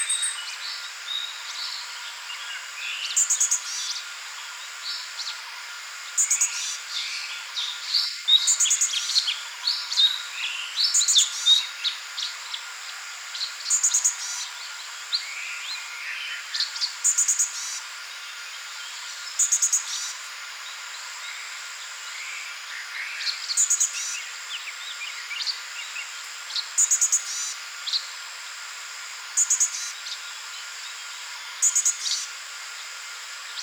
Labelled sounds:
Chestnut-bellied Tit (Sittiparus castaneoventris)
- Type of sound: call
- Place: Heping District, Taichung City, Taiwan
- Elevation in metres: 800
- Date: 2014-05-08 12:41
- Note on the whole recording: Same birds as on XC187453, XC187454, XC187692, XC187693, XC187695. Sometimes split as Taiwan Varied Tit